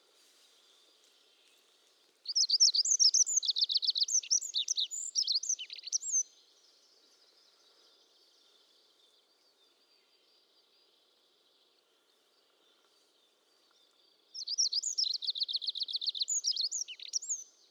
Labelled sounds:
Olive-backed Pipit (Anthus hodgsoni)
- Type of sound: song
- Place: Slyudyansky District, Irkutskaya oblast, Russian Federation
- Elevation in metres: 500
- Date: 2019-06-26 05:00